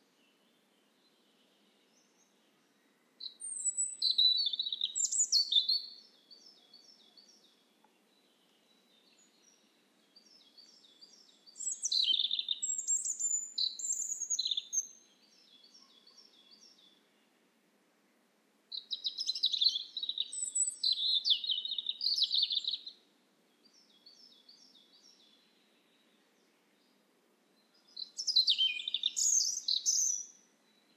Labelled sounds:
European Robin (Erithacus rubecula)
- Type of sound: song